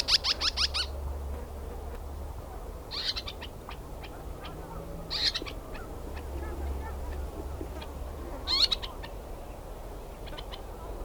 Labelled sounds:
Scissor-tailed Kite (Chelictinia riocourii)